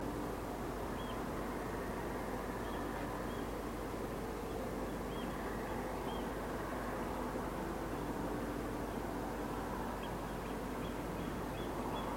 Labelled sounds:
Eurasian Oystercatcher (Haematopus ostralegus)
- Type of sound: call
- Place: Driel, Overbetuwe, Gelderland, Netherlands
- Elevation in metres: 10
- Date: 2017-03-31 05:15